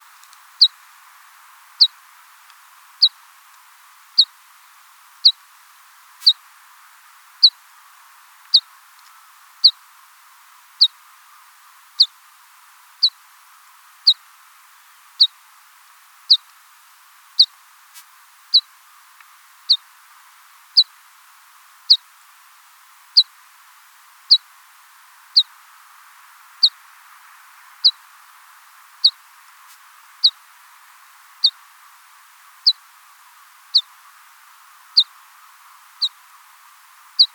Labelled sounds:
Red-throated Pipit (Anthus cervinus)
- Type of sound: alarm call
- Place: Vardö, Varanger peninsula, Norway
- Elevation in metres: 30
- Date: 2011-07-23 21:00
- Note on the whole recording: Type 2 - single call